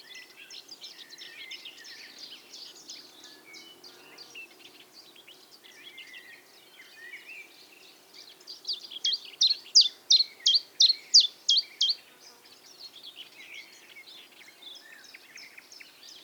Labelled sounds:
Common Chiffchaff (Phylloscopus collybita)
- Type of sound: song